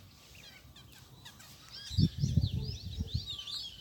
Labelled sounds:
Masked Finch (Poephila personata)
- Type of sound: flight call
- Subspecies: personata
- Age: adult
- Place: Muirhead, City of Darwin, Northern Territory, Australia
- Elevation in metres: 20
- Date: 2023-11-30 18:36